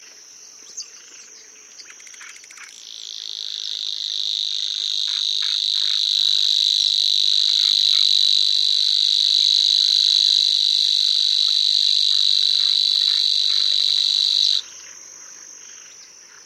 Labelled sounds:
Savi's Warbler (Locustella luscinioides)
- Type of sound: song
- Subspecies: luscinioides
- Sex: male
- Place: Hiers-Brouage, Charente-maritime, Poitou-Charentes, France
- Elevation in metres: 3
- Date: 2011-05-20 07:30
- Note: No filtering. In a reedbed